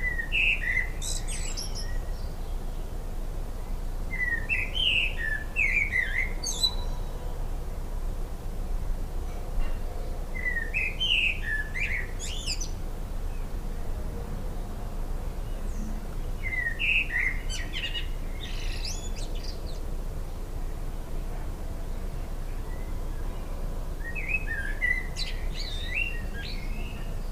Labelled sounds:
Common Blackbird (Turdus merula)
- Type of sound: song